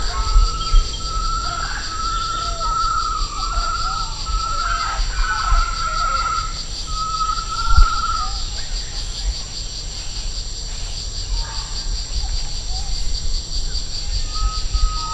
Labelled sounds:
Great Tinamou (Tinamus major)
- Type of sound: song